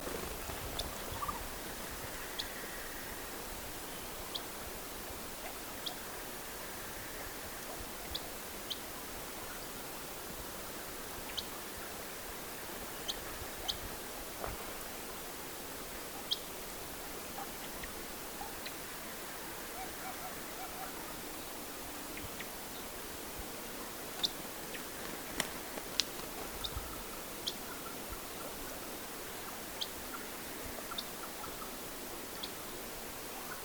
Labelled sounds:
American Dusky Flycatcher (Empidonax oberholseri)
- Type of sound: call
- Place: Agua Fria River, Arizona, United States
- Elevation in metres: 1000
- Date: 2014-01-07 10:00
- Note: Calling from a tall willow grove close to the Agua Fria River